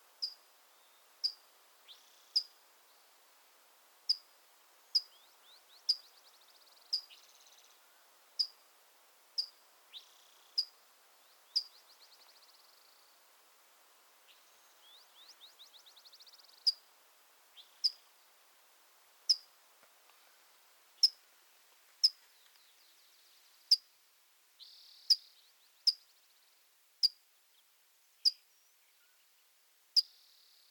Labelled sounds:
California Towhee (Melozone crissalis)
- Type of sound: call